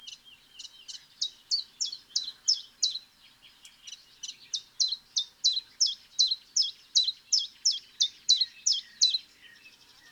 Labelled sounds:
Common Chiffchaff (Phylloscopus collybita)
- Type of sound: song
- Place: Frossay, Loire-Atlantique, Pays de la Loire, France
- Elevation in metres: 0
- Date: 2017-06-04 09:15